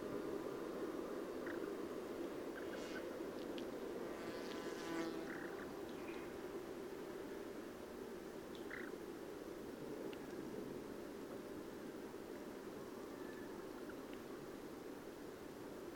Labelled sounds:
Common Goldeneye (Bucephala clangula)
- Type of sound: alarm call
- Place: Knuthöjdmossen, Hällefors Närke, Sweden
- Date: 2010-07-18 18:19
- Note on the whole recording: Female and one chick